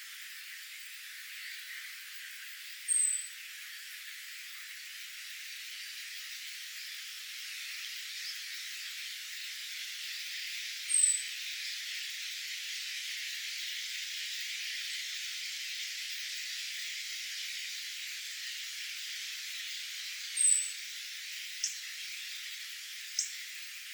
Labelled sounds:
European Robin (Erithacus rubecula)